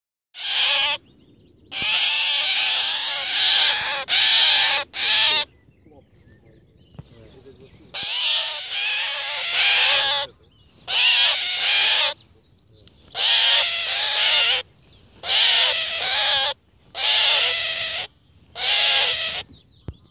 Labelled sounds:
Eurasian Jay (Garrulus glandarius)
- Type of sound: alarm call
- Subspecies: glandarius
- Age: juvenile
- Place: Boerderij Meijendel eo, Meijendel, Wassenaar, ZH, Netherlands
- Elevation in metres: 0
- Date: 2016-05-27 08:00
- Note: Alarm call from nestlings